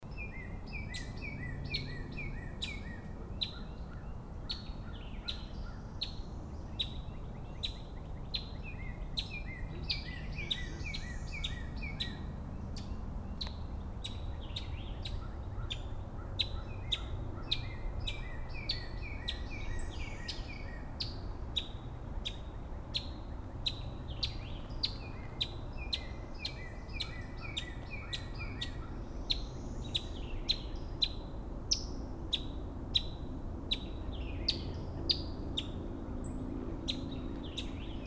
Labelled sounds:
Kentucky Warbler (Geothlypis formosa)
- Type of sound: call
- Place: Little Bennett Regional Park, United States
- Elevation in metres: 100
- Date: 2010-06-12 07:00
- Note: Territorial chipping when trail passed close to a nest site